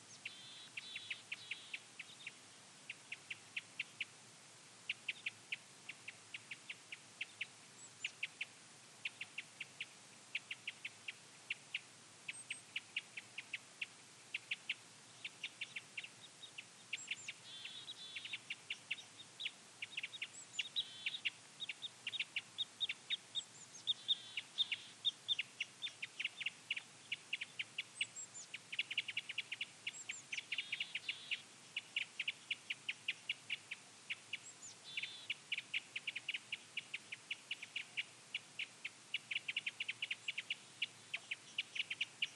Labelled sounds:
Parrot Crossbill (Loxia pytyopsittacus)